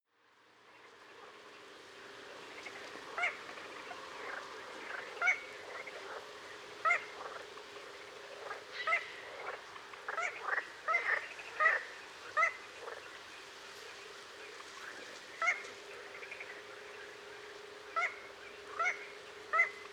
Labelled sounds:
Little Crake (Zapornia parva)
- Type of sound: song
- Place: Wetering, Wetering (near Nederland), Steenwijkerland, Overijssel, Netherlands
- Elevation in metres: 0
- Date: 2021-06-04 23:11